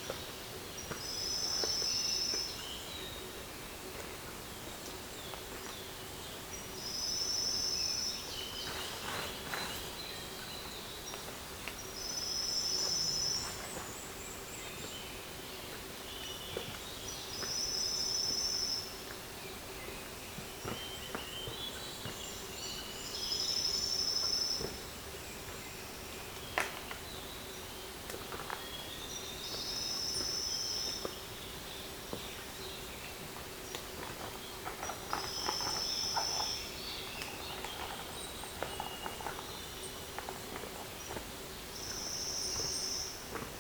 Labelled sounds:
Pale-legged Leaf Warbler (Phylloscopus tenellipes)
- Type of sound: song